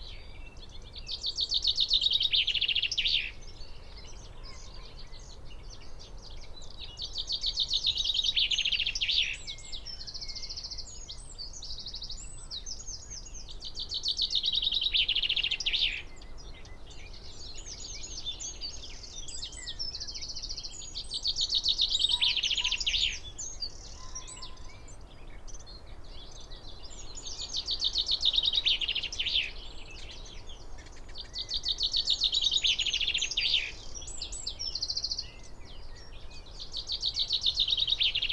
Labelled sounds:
Common Chaffinch (Fringilla coelebs)
- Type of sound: song